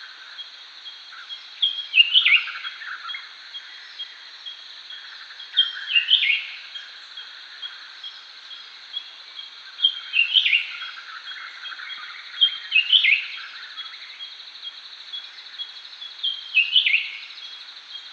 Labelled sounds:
Kretschmer's Longbill (Macrosphenus kretschmeri)
- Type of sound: song